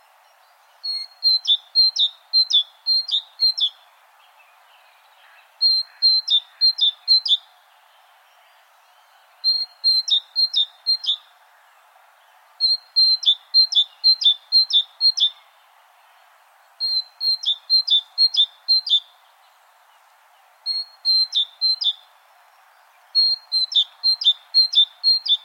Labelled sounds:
Great Tit (Parus major)
- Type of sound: song